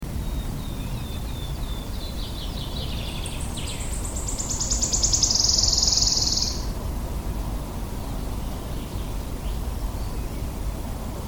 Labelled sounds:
Wood Warbler (Phylloscopus sibilatrix)
- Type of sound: Song
- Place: Vesancy, Ain, France
- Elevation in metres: 1100
- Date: 2011-05-08 10:30